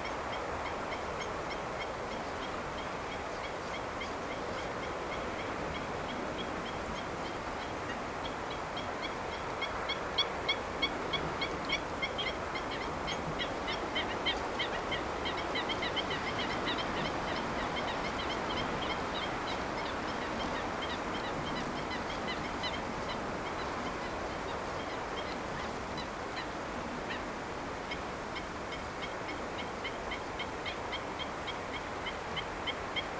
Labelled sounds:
Black-winged Stilt (Himantopus himantopus)
- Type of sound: nocturnal flight call